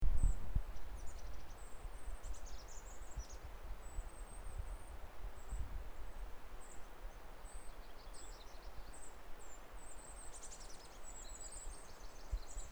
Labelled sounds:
Chestnut-backed Chickadee (Poecile rufescens)
- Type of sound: call
- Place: Forks, Jefferson County, Washington, United States
- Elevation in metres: 200
- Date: 2018-05-04 13:30